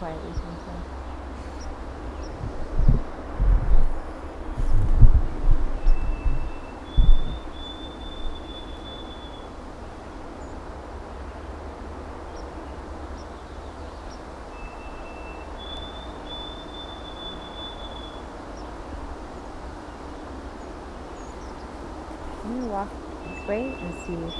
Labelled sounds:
White-throated Sparrow (Zonotrichia albicollis)
- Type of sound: song